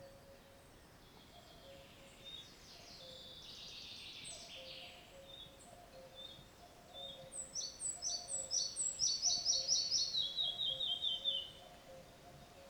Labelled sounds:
Red-breasted Flycatcher (Ficedula parva)
- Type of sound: call, song
- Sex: male
- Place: Dąb szypułkowy - pomnik przyrody (near Borek), Powiat trzebnicki, Dolnośląskie, Poland
- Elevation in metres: 100
- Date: 2021-06-06 10:23
- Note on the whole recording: Deciduous forest. Bird singing from the canopy. No edit. Recorder: Zoom H1n. The same bird as on XC654882